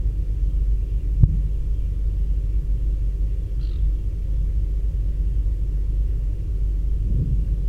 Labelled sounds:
Baillon's Crake (Zapornia pusilla)
- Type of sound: nocturnal flight call
- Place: Devesa de L'Albufera, Valencia, Spain
- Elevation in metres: 0
- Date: 2022-06-08 03:30